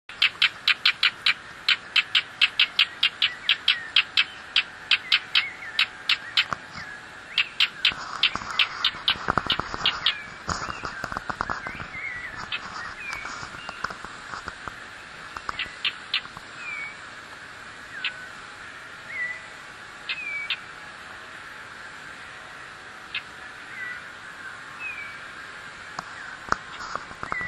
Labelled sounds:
House Wren (Troglodytes aedon)
- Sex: male
- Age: adult
- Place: Bogotá, Bogotá, Colombia
- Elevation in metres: 2900
- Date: 2009-10-18 15:00